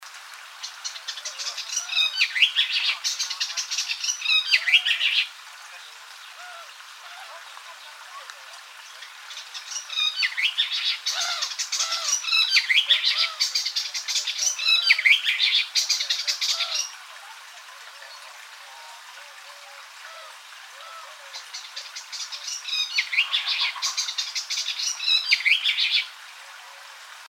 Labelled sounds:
Eastern Olivaceous Warbler (Iduna pallida)
- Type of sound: song
- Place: Baths of Aphrodite, Paphos, Cyprus
- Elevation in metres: 60
- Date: 2022-04-22 15:30